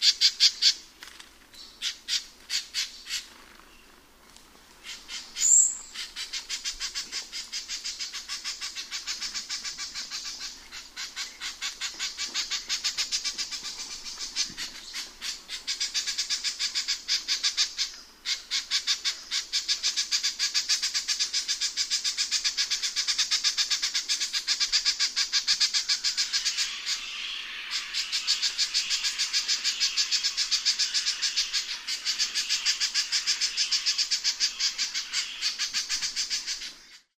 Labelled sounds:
White-eyed Vireo (Vireo griseus)
- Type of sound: call